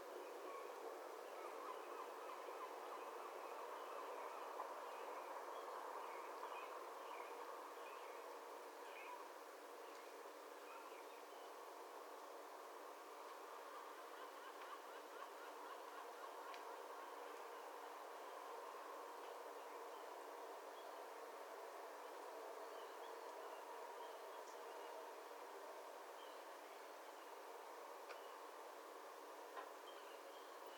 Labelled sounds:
Sandwich Tern (Thalasseus sandvicensis)
- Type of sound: nocturnal flight call
- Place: Sandwich, Kent, England, United Kingdom
- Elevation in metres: 0
- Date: 2020-08-07 00:52